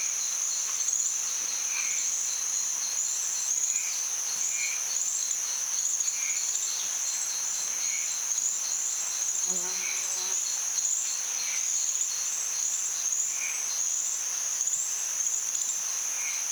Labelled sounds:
Dark Batis (Batis crypta)
- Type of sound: song